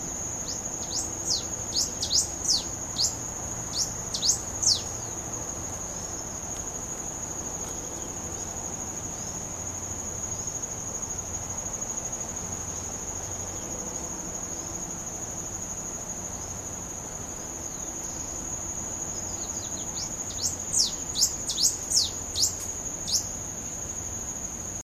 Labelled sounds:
Black-and-rufous Warbling Finch (Poospiza nigrorufa)
- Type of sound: song
- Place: Reserva Ecológica Costanera Sur, Buenos Aires, Argentina
- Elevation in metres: 0
- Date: 2015-12-16 17:00